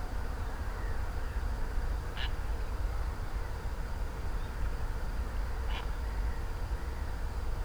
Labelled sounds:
Purple Heron (Ardea purpurea)
- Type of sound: flight call
- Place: Mas d'Agon, Camargue, France
- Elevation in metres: 0
- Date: 2023-07-23 09:00